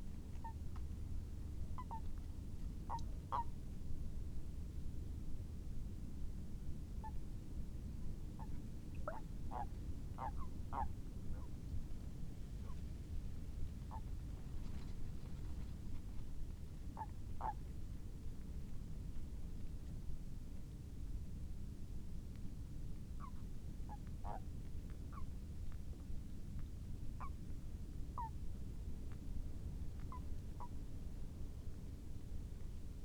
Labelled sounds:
Common Toad (Bufo bufo)
- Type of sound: advertisement call